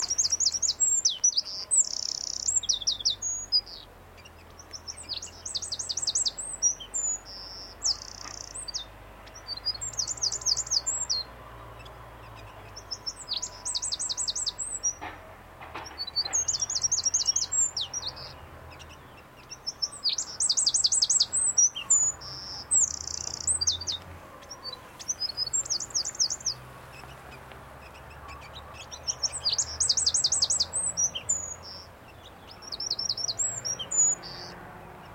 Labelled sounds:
Eurasian Wren (Troglodytes troglodytes)
- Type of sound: song
- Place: United Kingdom Lower Moors, St Mary's, Isles of Scilly, England, United Kingdom
- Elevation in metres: 2
- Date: 2013-01-09 11:06